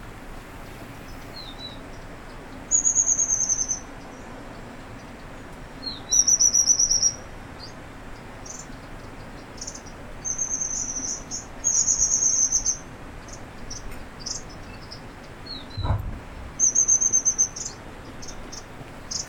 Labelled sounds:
Yellow-throated Fulvetta (Schoeniparus cinereus)
- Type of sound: call
- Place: Dulongjiang, Yunnan Sheng, China
- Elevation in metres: 1400
- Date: 2017-01-03 09:30
- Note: applied some soft noise reduction